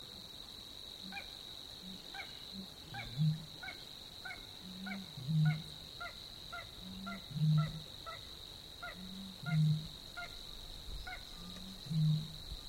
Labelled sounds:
Little Crake (Zapornia parva)
- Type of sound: song
- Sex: male
- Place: Westhavelland (near Nauen), Brandenburg, Germany
- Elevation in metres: 30
- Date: 2014-04-17 19:30